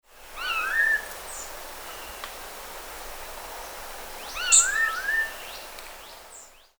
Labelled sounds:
Rufous-bellied Thrush (Turdus rufiventris)
- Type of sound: chamado
- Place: Parque Estadual de Intervales, Brazil
- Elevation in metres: 950
- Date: 2019-05-29 17:15